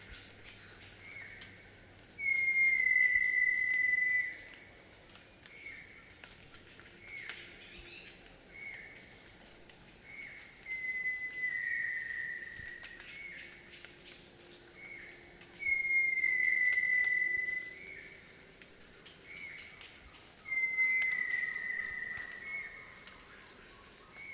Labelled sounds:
Little Tinamou (Crypturellus soui)
- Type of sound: call